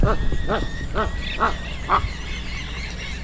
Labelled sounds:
Rufescent Tiger Heron (Tigrisoma lineatum)
- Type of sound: song
- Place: Nhamundá, Amazonas, Brazil
- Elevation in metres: 0
- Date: 2017-03-04 07:30